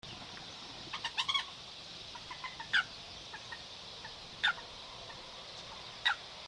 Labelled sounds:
Common Moorhen (Gallinula chloropus)
- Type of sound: call
- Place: brazo del este, sevilla, andalucía, Spain
- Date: 2015-10-10
- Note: La grabación fue obtenida por audiotrampeo, dejando el receptor colgado durante horas de un taray. El ecosistema consiste en zonas de cultivo de arrozal con su sistema de canales de riego rodeados de vegetación que en origen era eneal y carrizal pero está siendo sustituído por el taray a causa de la desecación y del sobrepastoreo del ganado. Además quedan algunas zonas esteparias aledañas a marismas y algunas regiones con almajo, pero cada vez son menos